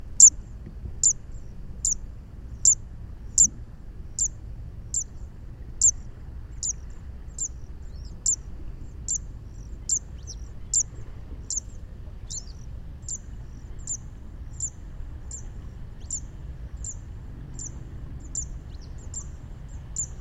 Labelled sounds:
Zitting Cisticola (Cisticola juncidis)
- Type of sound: song
- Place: Saint-Nazaire, Pyrénées-Orientales, Occitanie, France
- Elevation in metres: 0
- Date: 2017-05-27 10:00